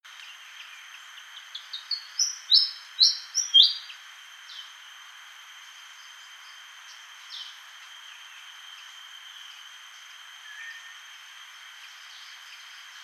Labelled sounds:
Malaysian Pied Fantail (Rhipidura javanica)
- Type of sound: call, song
- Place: West Coast Park, Singapore
- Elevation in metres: 10
- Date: 2020-04-02 09:24